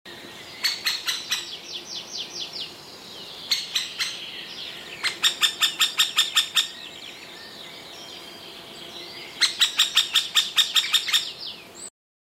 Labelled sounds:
Middle Spotted Woodpecker (Dendrocoptes medius)
- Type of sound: call, duet
- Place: Saarpfalz-Kreis (near Gersheim), Moselle, Saarland, Germany
- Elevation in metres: 380
- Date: 2020-06-03 13:13